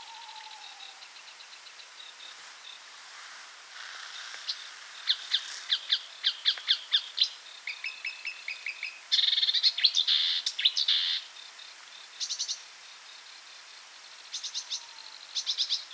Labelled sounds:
Marsh Warbler (Acrocephalus palustris)
- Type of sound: song